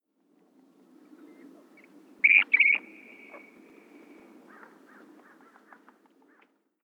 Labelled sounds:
Western Grebe (Aechmophorus occidentalis)
- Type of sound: song
- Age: adult
- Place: Santa Margarita Lake, San Luis Obispo, California, United States
- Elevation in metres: 400
- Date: 2020-02-09 8:20
- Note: Recorded with Sennheiser ME 62 mic, in a 24 inch Roché Parabola, with a Marantz PMD 661 digital recorder